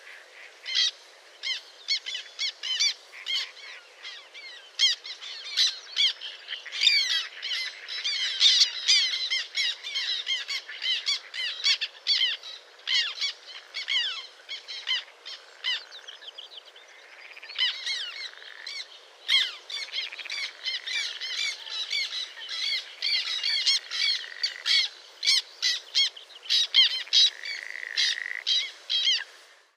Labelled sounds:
Black Tern (Chlidonias niger)
- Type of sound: call
- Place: Zwolle, Zwolle, Overijssel, Netherlands
- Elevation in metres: 0
- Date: 2016-06-18 07:30